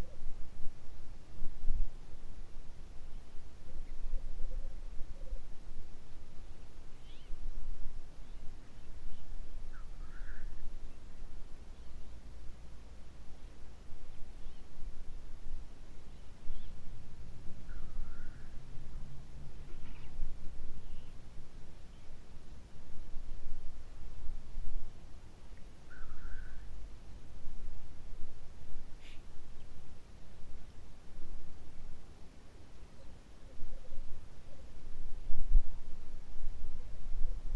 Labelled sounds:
Black Grouse (Lyrurus tetrix)